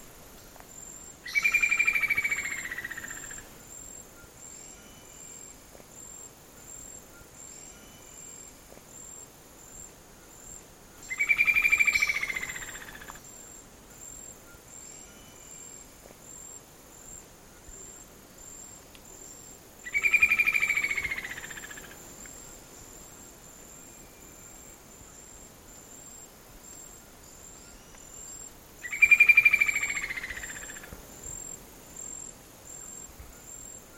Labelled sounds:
Dusky Antbird (Cercomacroides tyrannina)
- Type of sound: song
- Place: Atta Rainforest Lodge, Guyana
- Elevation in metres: 110
- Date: 2019-10-04 15:00